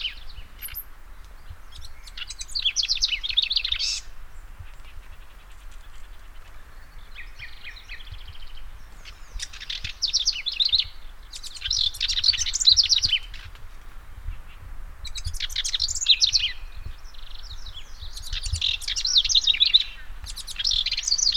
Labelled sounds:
House Wren (Troglodytes aedon)
- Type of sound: song